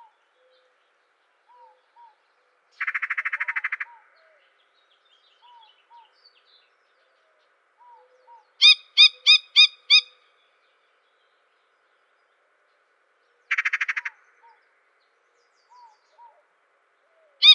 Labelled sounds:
Yellow-breasted Chat (Icteria virens)
- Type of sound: song